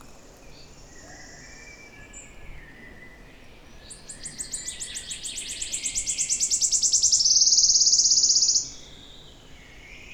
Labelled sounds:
Wood Warbler (Phylloscopus sibilatrix)
- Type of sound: song
- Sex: male
- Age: adult
- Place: Arrondissement de Poitiers (near Vouillé), Vienne, Nouvelle-Aquitaine, France
- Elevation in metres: 140
- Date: 2023-04-30 10:00